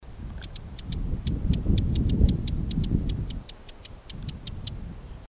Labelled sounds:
Western Subalpine Warbler (Curruca iberiae)
- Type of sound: call
- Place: La Montagne Noir, La Liviniere, France
- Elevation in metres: 300
- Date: 2011-05-11
- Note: A bit windy up here